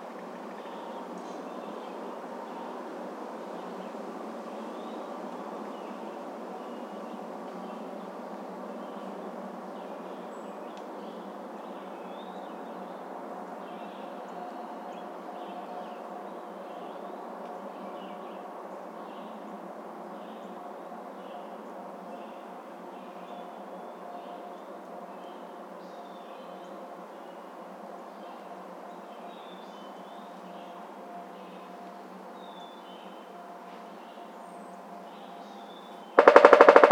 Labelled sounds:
Pileated Woodpecker (Dryocopus pileatus)
- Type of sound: drumming